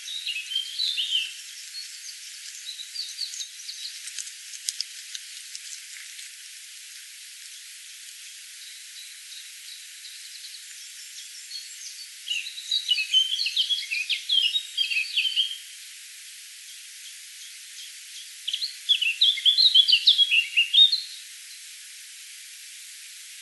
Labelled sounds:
Eurasian Blackcap (Sylvia atricapilla)
- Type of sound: song